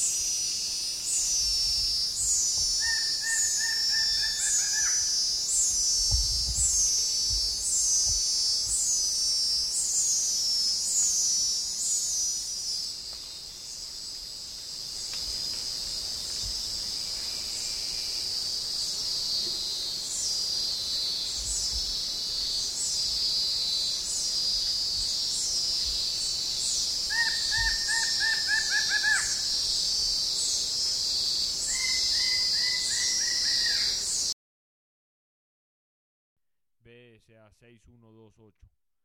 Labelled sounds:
Mouse-colored Antshrike (Thamnophilus murinus)